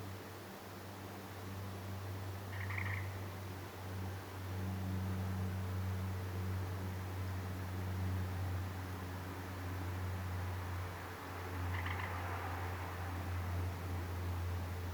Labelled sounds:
Common Moorhen (Gallinula chloropus)
- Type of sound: nocturnal flight call
- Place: Valencia city, Comunidad Valenciana, Spain
- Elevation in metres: 10
- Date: 2020-03-28 04:54